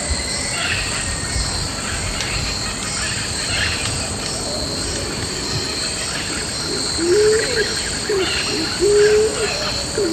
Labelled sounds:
Scaled Pigeon (Patagioenas speciosa)
- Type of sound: song